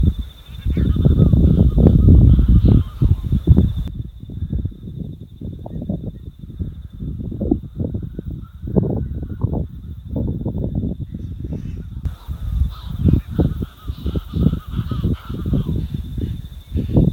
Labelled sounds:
Newell's Shearwater (Puffinus newelli)
- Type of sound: flight call
- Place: Pu'u O Kila Lookout (past lookout along ridge), Kauai County, Hawaii, United States
- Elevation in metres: 1540
- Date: 2018-05-18 4:50
- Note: At least two birds were circling over the ridge for 5-10 minutes about 90 minutes before sunrise. These calls were fairly constant through that period, although I only have this one (low-quality) recording